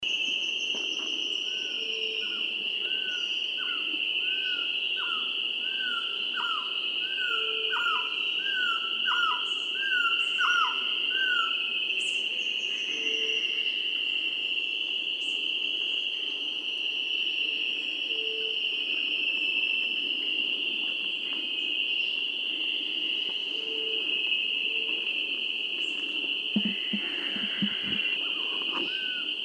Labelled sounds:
White-tipped Quetzal (Pharomachrus fulgidus)
- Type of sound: song
- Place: RNA El Dorado, Sierra de Santa Marta, Magdalena, Colombia
- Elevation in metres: 2000
- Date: 2012-04-14 08:29